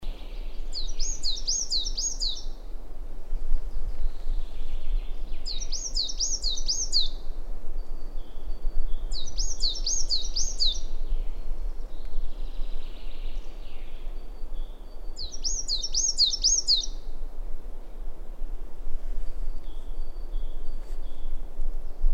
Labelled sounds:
Coal Tit (Periparus ater)
- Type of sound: song
- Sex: male
- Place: Chlebowo, Wielkopolskie Voivodeship, Poland
- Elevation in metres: 70
- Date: 2013-05-26 10:00
- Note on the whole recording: Recorded in temperate coniferous forest